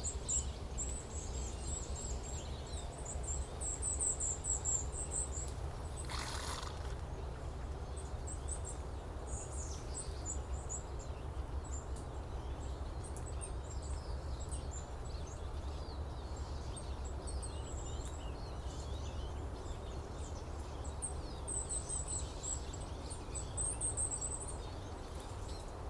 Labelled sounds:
Goldcrest (Regulus regulus)
- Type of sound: call